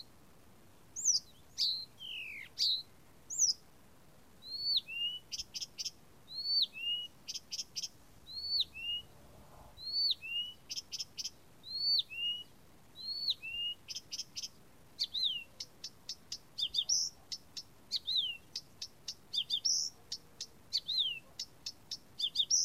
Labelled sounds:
Blyth's Reed Warbler (Acrocephalus dumetorum)
- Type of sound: song